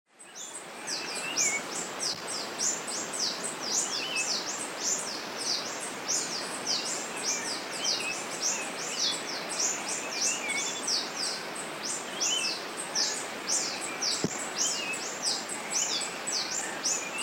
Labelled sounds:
Yellow-throated Bush Tanager (Chlorospingus flavigularis)
- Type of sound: song
- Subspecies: flavigularis
- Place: Parque Nacional Podocarpus, Bombuscaro, Zamora Chinchipe, Ecuador
- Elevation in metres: 1000
- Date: 2001-02-26 06:30